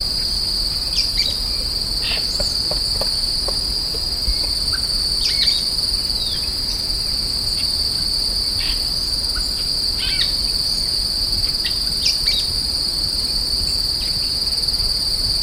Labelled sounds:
Sooty-fronted Spinetail (Synallaxis frontalis)
- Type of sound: song
- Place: Pilcomayo, Formosa, Argentina
- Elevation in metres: 80
- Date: 2018-04-17 08:30